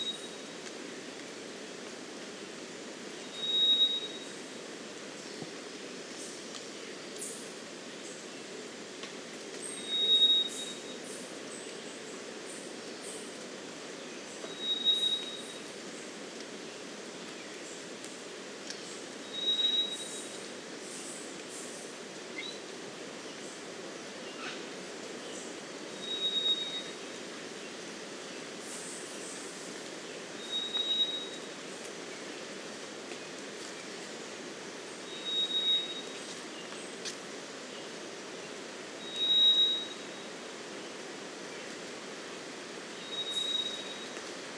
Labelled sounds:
Rufous-throated Solitaire (Myadestes genibarbis)
- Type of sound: call